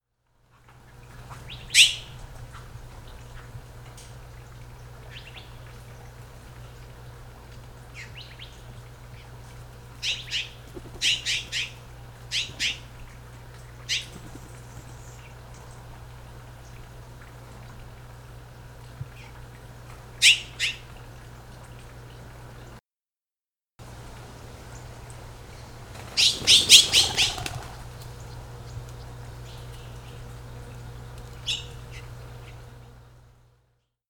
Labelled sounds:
Mexican Jay (Aphelocoma wollweberi)
- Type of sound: call
- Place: San Simon, Cochise County, Arizona, United States
- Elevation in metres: 1600
- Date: 2017-09-07 08:31
- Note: Unfiltered calls from group of six